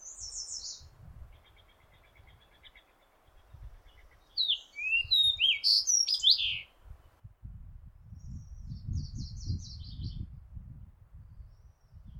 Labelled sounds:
Slate-colored Fox Sparrow (Passerella schistacea)
- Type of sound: song